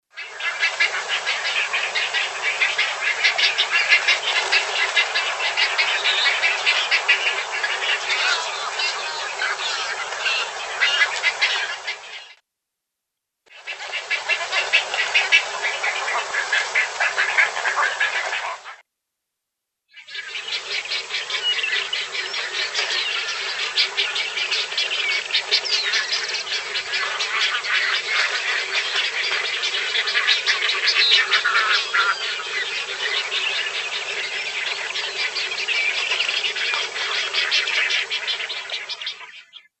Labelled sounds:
Great Egret (Ardea alba)
- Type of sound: begging call, call
- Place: Saladillo, Buenos Aires, Argentina